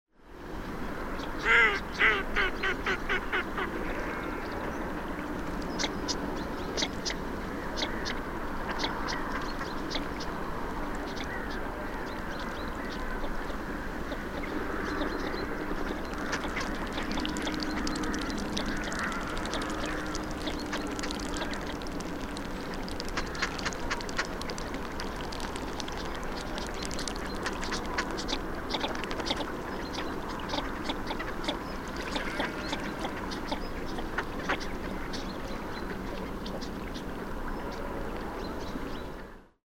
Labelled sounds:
Northern Shoveler (Spatula clypeata)
- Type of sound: call
- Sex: female, male
- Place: Réserve Naturelle Du Haut Geer (near Geer), Liège, Wallonie, Belgium
- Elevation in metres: 130
- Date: 2021-01-22 15:00